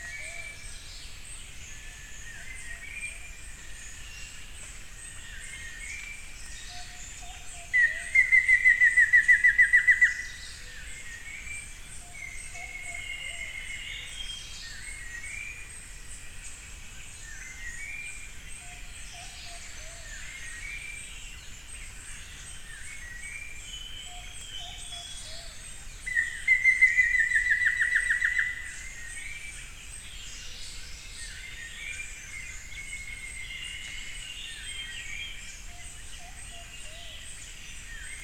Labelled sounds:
Mayan Antthrush (Formicarius moniliger)
- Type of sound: song